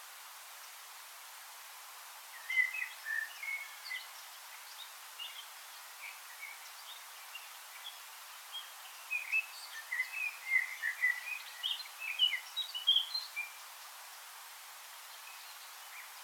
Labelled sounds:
Eurasian Blackcap (Sylvia atricapilla)
- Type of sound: song